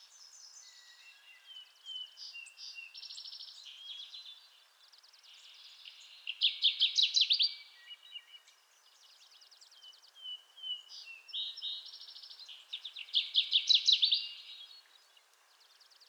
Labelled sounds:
Kirtland's Warbler (Setophaga kirtlandii)
- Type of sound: song